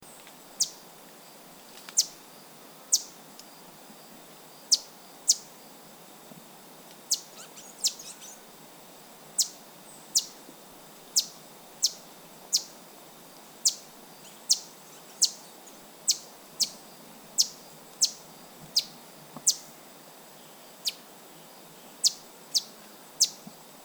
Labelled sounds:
Green Honeycreeper (Chlorophanes spiza)
- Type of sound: call
- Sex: male
- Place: Estação Veracruz, Porto Seguro, BA, Brazil
- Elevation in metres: 70
- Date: 2013-05-11 06:30
- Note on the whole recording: FNJV 30081 - Casa da Floresta